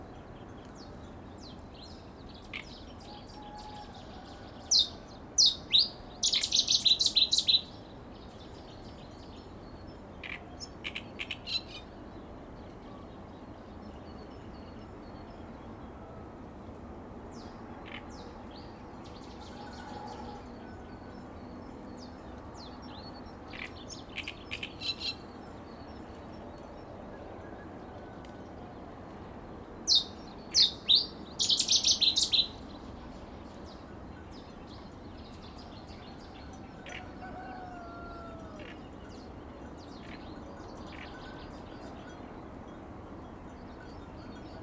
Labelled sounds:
Cetti's Warbler (Cettia cetti)
- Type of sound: song
- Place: El Prat de Llobregat (Delta del Llobregat), Barcelona, Catalunya, Spain
- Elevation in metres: 0
- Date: 2015-05-08 06:18